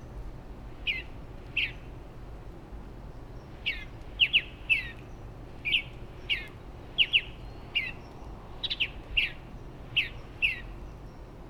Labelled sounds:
Western Bluebird (Sialia mexicana)
- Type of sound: song